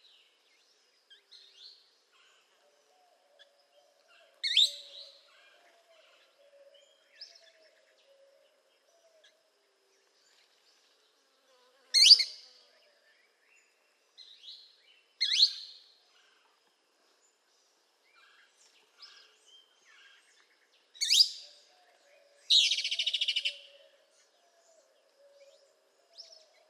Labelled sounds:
Thick-billed Kingbird (Tyrannus crassirostris)
- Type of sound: call